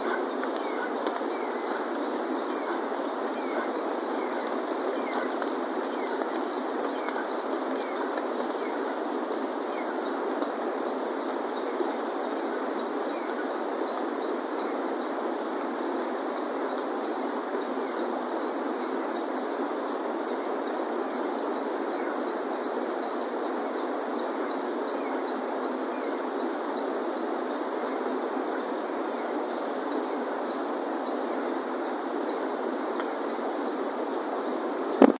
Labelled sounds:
Red-faced Guan (Penelope dabbenei)
- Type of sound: call